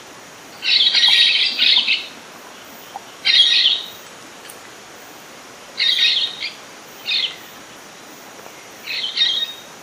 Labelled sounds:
Pileated Parrot (Pionopsitta pileata)
- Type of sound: flight call, song
- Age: adult
- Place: Itapoá, Santa Catarina, Brazil
- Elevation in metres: 20
- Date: 2020-02-14 8:47